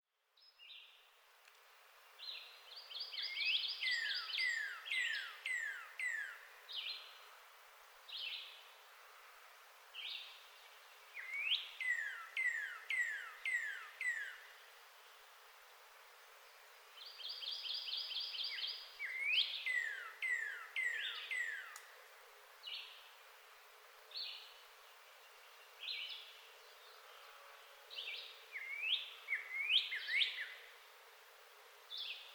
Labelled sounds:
Northern Cardinal (Cardinalis cardinalis)
- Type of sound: song
- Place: Sewanee, Franklin County, Tennessee, United States
- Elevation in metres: 580
- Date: 2007-05-02 07:48